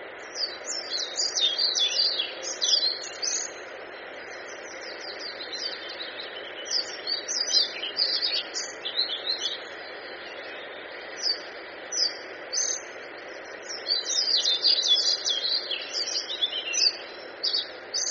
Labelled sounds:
European Pied Flycatcher (Ficedula hypoleuca)
- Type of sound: song